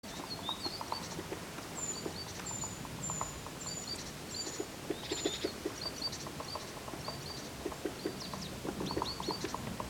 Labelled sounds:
Eurasian Treecreeper (Certhia familiaris)
- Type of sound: call
- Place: Zvenigovsky District, Mari El Republic, Russian Federation
- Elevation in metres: 70
- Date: 2015-03-15 09:00